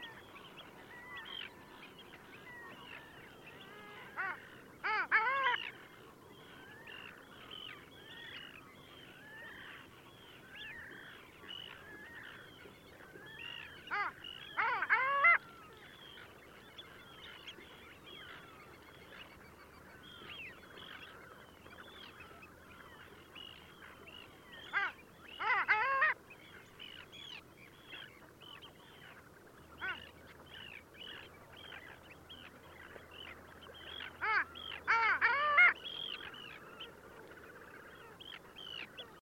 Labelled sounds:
Long-tailed Duck (Clangula hyemalis)
- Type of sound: song